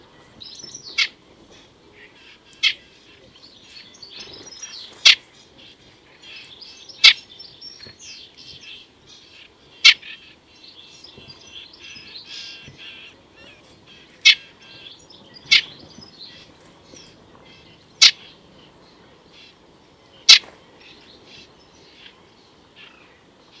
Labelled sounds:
Eurasian Reed Warbler (Acrocephalus scirpaceus)
- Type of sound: alarm call, call, plastic "djiek"
- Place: Vauvert, Gard, Occitanie, France
- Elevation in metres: 0
- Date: 2017-07-22 06:30